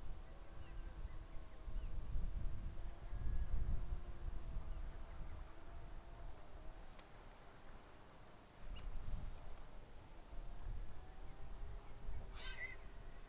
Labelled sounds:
Common Tern (Sterna hirundo)